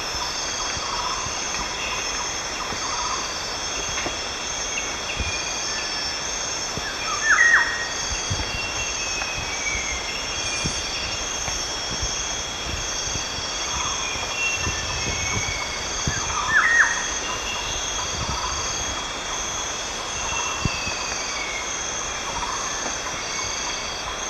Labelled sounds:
Dark-throated Oriole (Oriolus xanthonotus)
- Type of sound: song